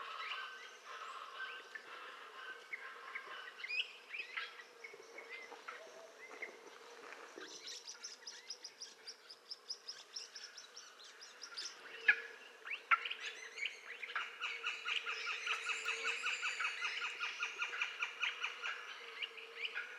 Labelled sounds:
Rufous-bellied Chachalaca (Ortalis wagleri)
- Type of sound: call